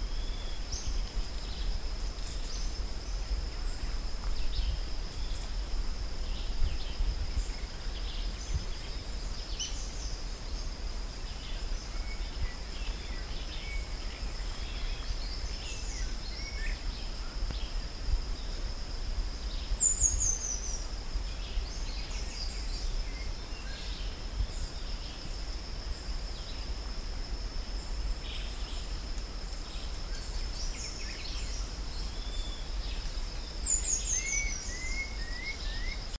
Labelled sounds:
Pin-tailed Manakin (Ilicura militaris)
- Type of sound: song